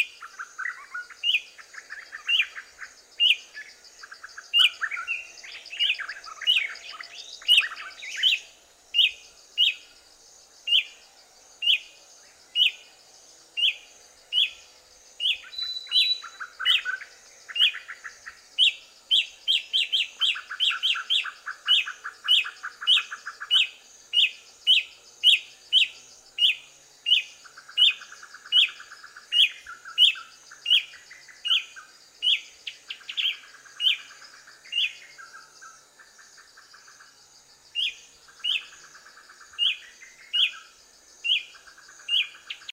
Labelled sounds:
Red-tailed Greenbul (Criniger calurus)
- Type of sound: call